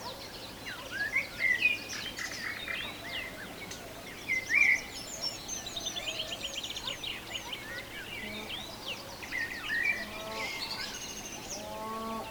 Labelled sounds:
Common Blackbird (Turdus merula)
- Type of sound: song